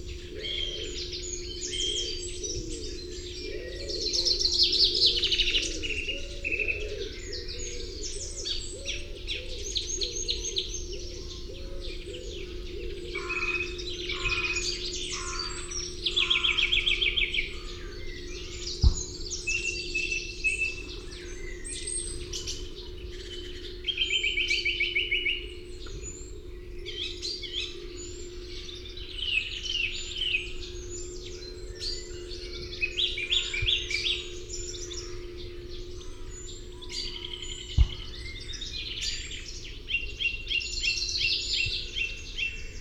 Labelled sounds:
Song Thrush (Turdus philomelos)
- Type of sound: song